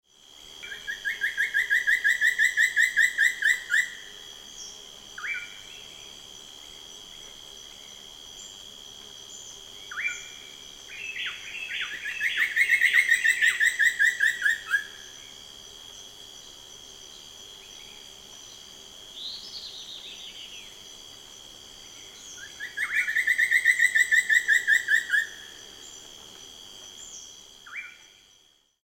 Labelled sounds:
Buff-throated Woodcreeper (Xiphorhynchus guttatus)
- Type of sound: song
- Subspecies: polystictus
- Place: Awala-Yalimapo, French Guiana
- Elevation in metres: 4